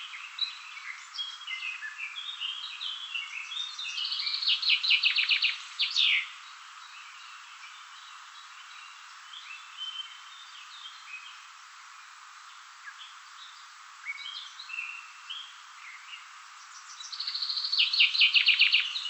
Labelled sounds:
Common Chaffinch (Fringilla coelebs)
- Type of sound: song